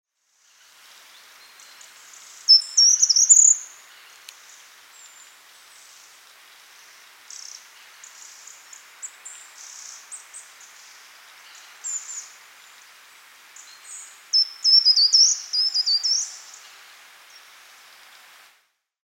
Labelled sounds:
Short-toed Treecreeper (Certhia brachydactyla)
- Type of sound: song
- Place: Swifterbant, Dronten, Flevoland, Netherlands
- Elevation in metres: 0
- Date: 2013-12-01 08:30